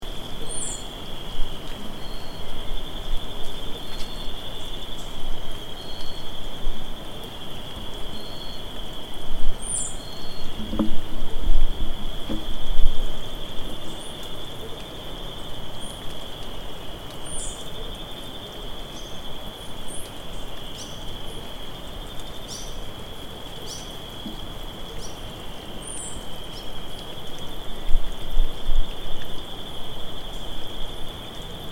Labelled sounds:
White-naped Brushfinch (Atlapetes albinucha)
- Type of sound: song
- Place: Heliconia, Antioquia, Colombia
- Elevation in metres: 1900
- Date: 2017-06-28 08:00
- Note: Not sure but I think that is this species . I though on L.rufipectus but sonogram compeltely different . I hear comments. Recording distance was 10 meters